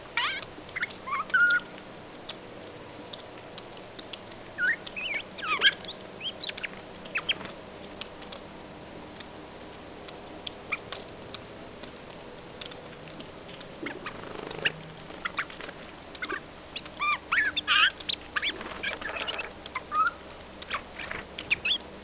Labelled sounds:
Siberian Jay (Perisoreus infaustus)
- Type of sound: subsong